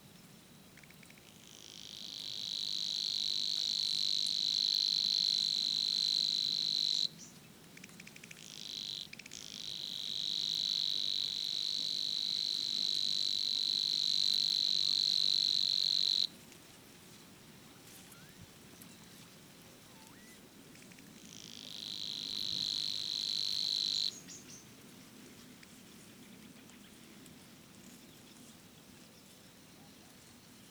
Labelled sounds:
Savi's Warbler (Locustella luscinioides)
- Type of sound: song